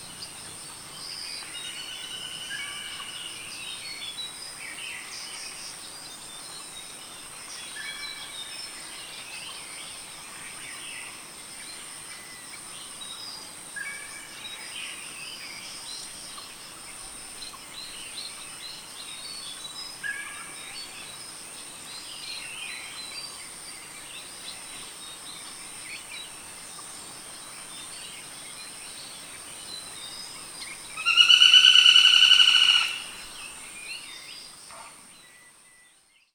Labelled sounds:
Rufous Woodpecker (Micropternus brachyurus)